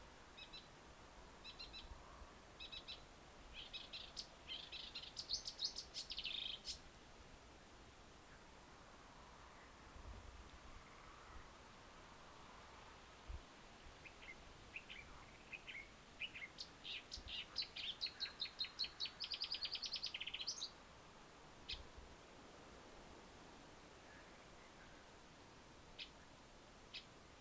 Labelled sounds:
Marsh Warbler (Acrocephalus palustris)
- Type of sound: song